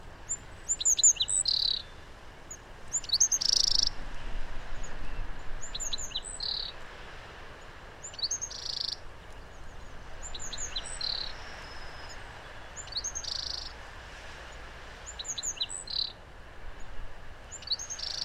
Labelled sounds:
Black-throated Sparrow (Amphispiza bilineata)
- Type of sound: song
- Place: General Bravo, Nuevo León, Mexico
- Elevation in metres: 260
- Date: 2017-05-10 08:00